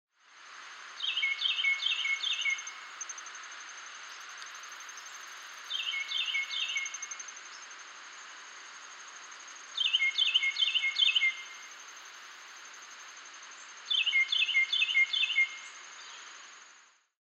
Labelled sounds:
Carolina Wren (Thryothorus ludovicianus)
- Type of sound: song
- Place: Chincoteague National Wildlife Refuge, Accomack County, Virginia, United States
- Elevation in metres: 0
- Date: 2017-10-23 12:30